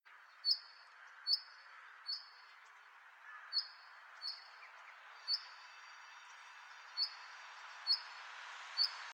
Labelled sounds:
Common Chaffinch (Fringilla coelebs)
- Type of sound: call
- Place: Stanica EUROPSKA AVENIJA TVRĐA JUG (near Osijek), Općina Osijek, Osječko-baranjska županija, Croatia
- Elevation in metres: 90
- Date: 2021-03-25 09:00